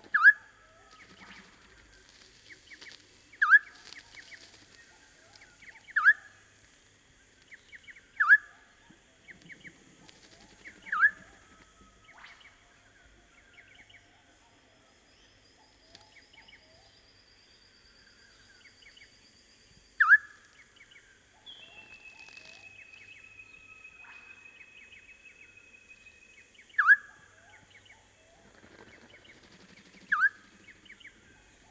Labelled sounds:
Little Friarbird (Philemon citreogularis)
- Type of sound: call